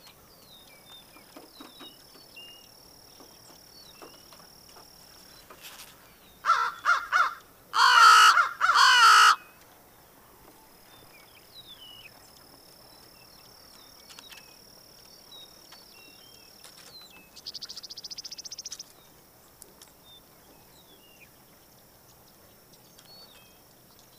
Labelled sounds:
American Crow (Corvus brachyrhynchos)
- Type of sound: call